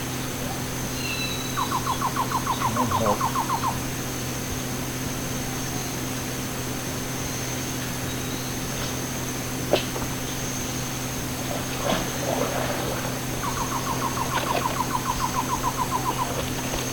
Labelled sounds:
Cocha Antshrike (Thamnophilus praecox)
- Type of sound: song
- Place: La Selva Lodge, Sucumbios/Napo, Ecuador
- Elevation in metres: 230
- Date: 1991-02-12